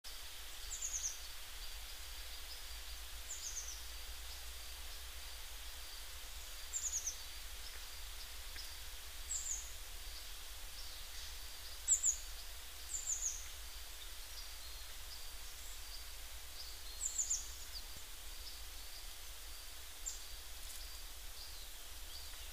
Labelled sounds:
Eurasian Blue Tit (Cyanistes caeruleus)
- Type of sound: call
- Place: arroyo algarbe, hinojos, huelva, andalucía, Spain
- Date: 2016-09-20